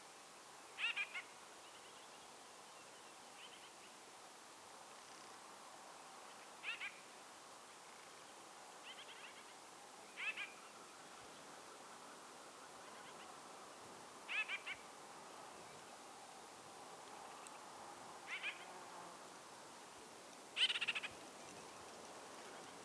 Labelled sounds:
White-winged Grosbeak (Mycerobas carnipes)
- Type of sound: call